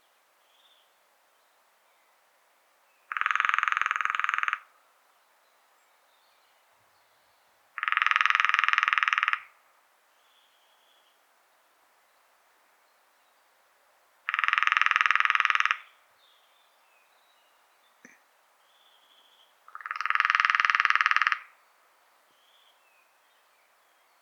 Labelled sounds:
Lesser Spotted Woodpecker (Dryobates minor)